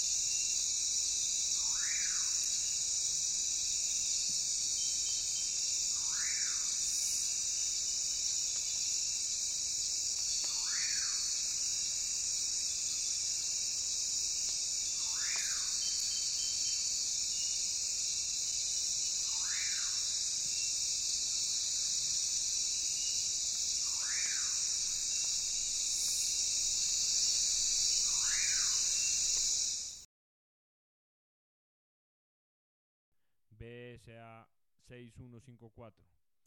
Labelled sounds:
Pauraque (Nyctidromus albicollis)